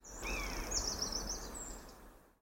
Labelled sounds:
Common Buzzard (Buteo buteo)
- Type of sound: call
- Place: Estuário do Âncora, Caminha, Viana do Castelo, Portugal
- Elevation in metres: 0
- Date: 2020-08-26 07:26